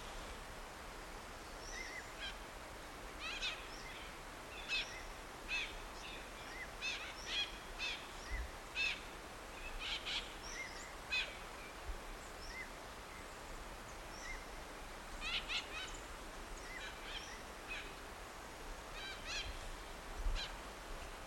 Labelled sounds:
Golden-plumed Parakeet (Leptosittaca branickii)
- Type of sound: call